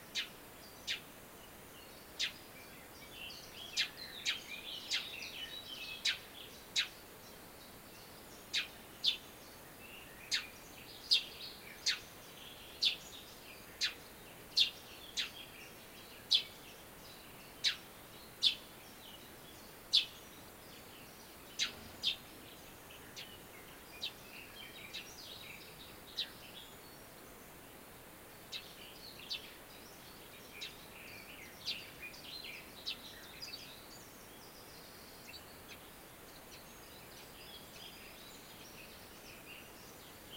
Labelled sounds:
Eurasian Tree Sparrow (Passer montanus)
- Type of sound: call